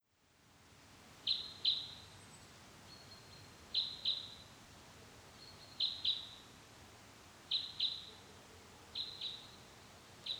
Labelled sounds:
Red Crossbill (Loxia curvirostra)
- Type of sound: flight call
- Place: Innertavle östra, Umeå Municipality, Västerbottens län, Sweden
- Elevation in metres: 20
- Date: 2021-03-14 12:00